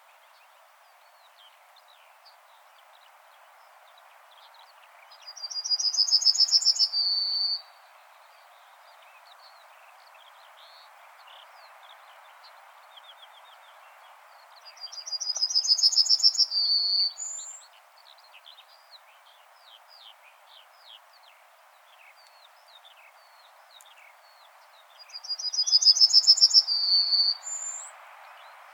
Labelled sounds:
Yellowhammer (Emberiza citrinella)
- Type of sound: song